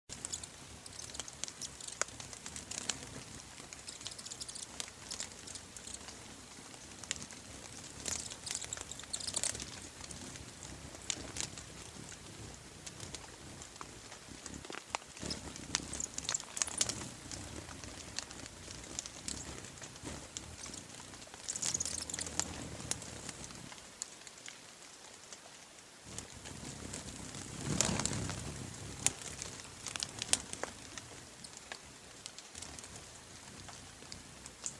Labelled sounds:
Black-breasted Puffleg (Eriocnemis nigrivestis)
- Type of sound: begging call
- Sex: female, male
- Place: Pichincha: Verdecocha, Ecuador
- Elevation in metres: 3340
- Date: 2016-01-29 05:31